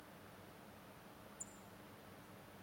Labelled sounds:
Song Thrush (Turdus philomelos)
- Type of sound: flight call
- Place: Lannion, Côtes-d'Armor, Bretagne, France
- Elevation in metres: 50
- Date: 2018-10-23 02:00